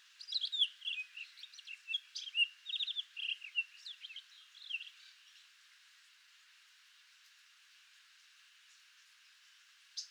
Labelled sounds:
Townsend's Solitaire (Myadestes townsendi)